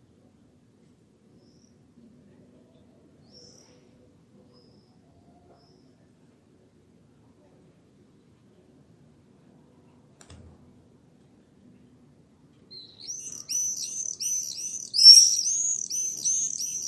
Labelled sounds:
Common Swift (Apus apus)
- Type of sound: duet